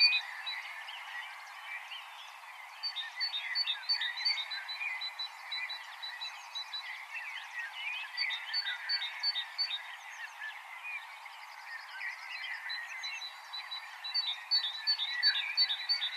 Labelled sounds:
Great Tit (Parus major)
- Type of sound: song